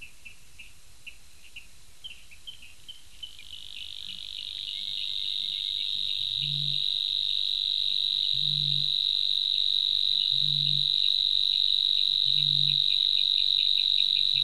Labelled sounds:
Savi's Warbler (Locustella luscinioides)
- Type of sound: song